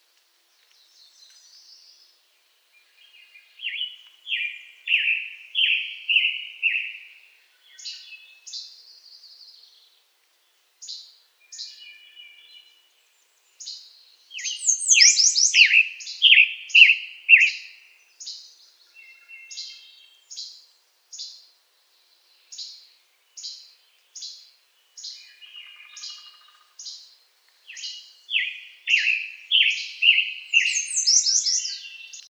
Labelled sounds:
Western Tanager (Piranga ludoviciana)
- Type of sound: song